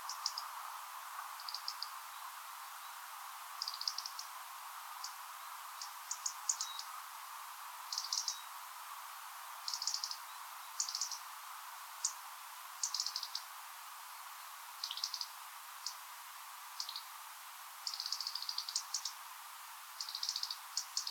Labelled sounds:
European Robin (Erithacus rubecula)
- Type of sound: call